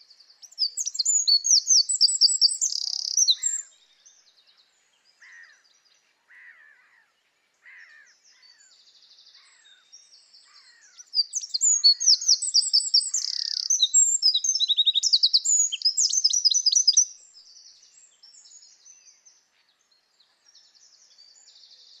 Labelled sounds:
Eurasian Wren (Troglodytes troglodytes)
- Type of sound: song